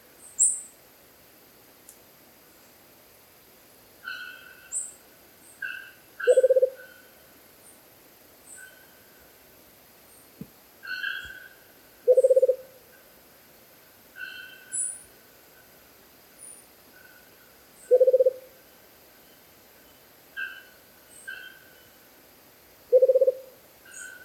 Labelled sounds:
Rufous-capped Motmot (Baryphthengus ruficapillus)
- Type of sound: song